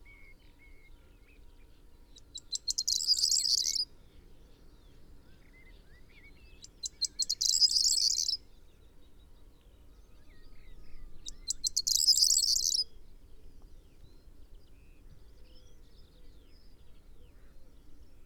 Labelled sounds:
Corn Bunting (Emberiza calandra)
- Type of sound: song